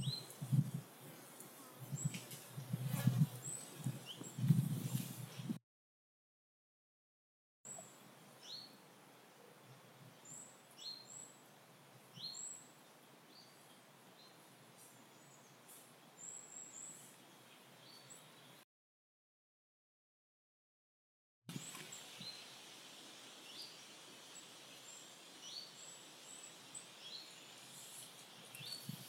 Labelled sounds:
Common Chiffchaff (Phylloscopus collybita)
- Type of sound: call